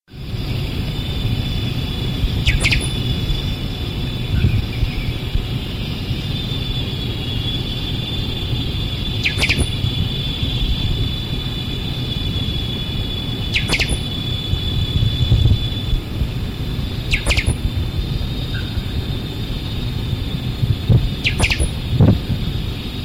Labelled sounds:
Buffy-fronted Seedeater (Sporophila frontalis)
- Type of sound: song
- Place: Itapecerica da Serra, SP, Brazil
- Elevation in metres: 900